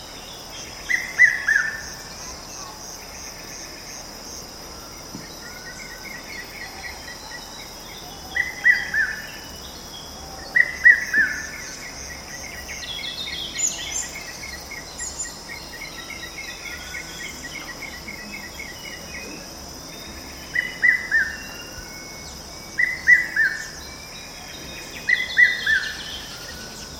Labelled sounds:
Red-chested Cuckoo (Cuculus solitarius)
- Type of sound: song
- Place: Buhoma, Bwindi Impenetrable Forest, Uganda
- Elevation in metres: 1500
- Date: 2013-02-20 08:30